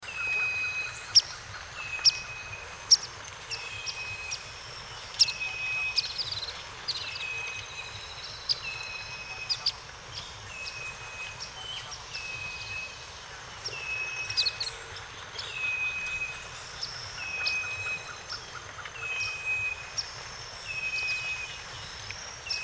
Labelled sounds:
White-thighed Swallow (Atticora tibialis)
- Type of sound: call
- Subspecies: minima
- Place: Rio Silanche, Pedro Vicente Maldonado, Pichincha, Ecuador
- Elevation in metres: 450
- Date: 2010-07-09 06:40